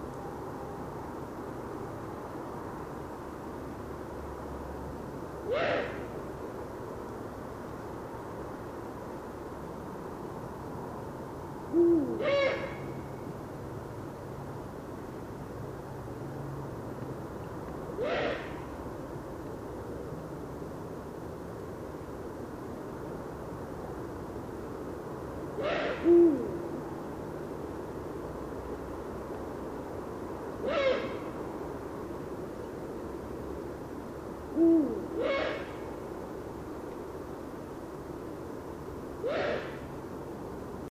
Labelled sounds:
Eurasian Eagle-Owl (Bubo bubo)